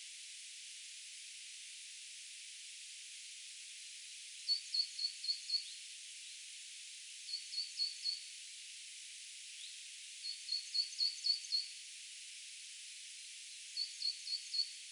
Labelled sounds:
Coal Tit (Periparus ater)
- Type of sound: song